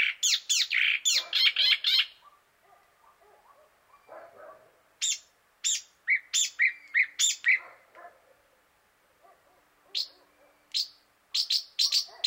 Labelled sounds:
Marsh Warbler (Acrocephalus palustris)
- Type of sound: song